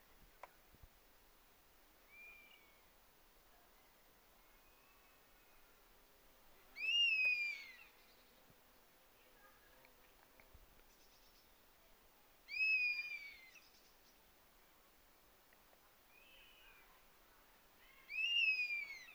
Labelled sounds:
European Honey Buzzard (Pernis apivorus)
- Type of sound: flight call